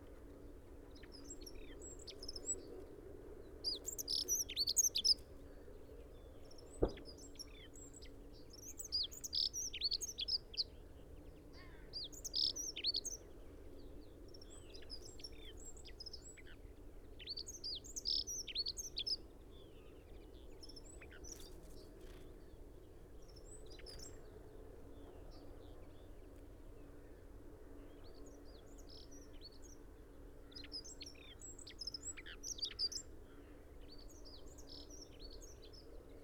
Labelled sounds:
Dunnock (Prunella modularis)
- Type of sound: song